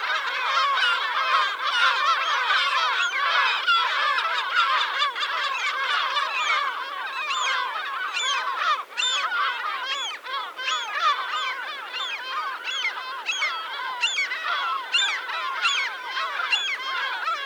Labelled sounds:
Lesser Black-backed Gull (Larus fuscus)